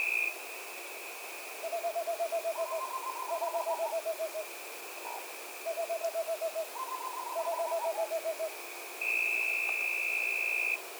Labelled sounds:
White-throated Screech Owl (Megascops albogularis)
- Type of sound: song